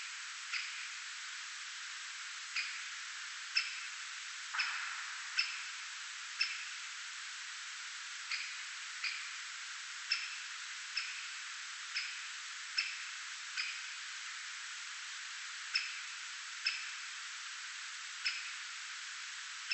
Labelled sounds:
Great Spotted Woodpecker (Dendrocopos major)
- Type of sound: call